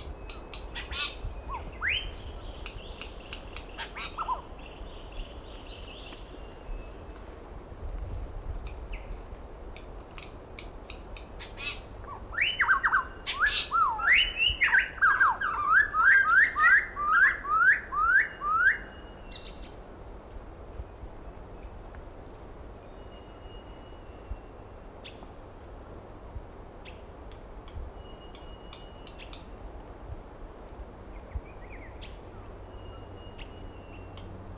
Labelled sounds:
Southern Variable Pitohui (Pitohui uropygialis)
- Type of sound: song